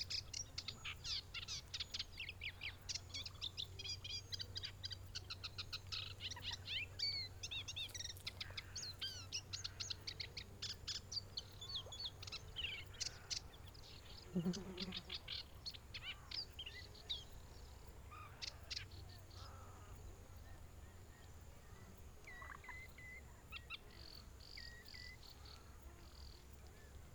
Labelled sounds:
Moustached Warbler (Acrocephalus melanopogon)
- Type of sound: song